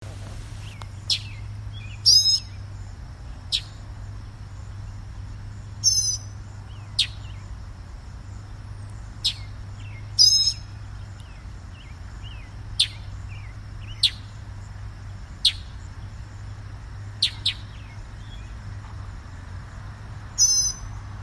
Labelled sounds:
American Robin (Turdus migratorius)
- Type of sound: begging call
- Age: juvenile
- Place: Thornbrook Clubhouse and Pool (near Columbia), Boone County, Missouri, United States
- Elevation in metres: 220
- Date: 2019-06-08 14:00
- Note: Recorded with Voice Memos on iPhone7, normalized to -3dB and converted to mp3. Beginning and end trimmed to remove noises by the recordist but otherwise no modifications. Juvenile as evidenced by spotted breast. Calling from just inside the edge of a tall decorative conifer about 6 feet off the ground